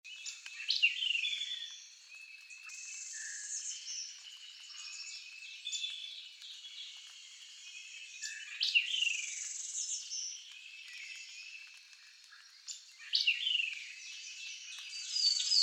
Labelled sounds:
White-eyed Vireo (Vireo griseus)
- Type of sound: dawn song
- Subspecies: griseus
- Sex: male
- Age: adult
- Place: Greer Crossing Campground, Mark Twain NF, Missouri, United States
- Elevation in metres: 180
- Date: 2023-05-11 05:35
- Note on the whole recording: better after 1:18, switches song type after 2:07 to a common type; interval shortened at 4:08, and then it departed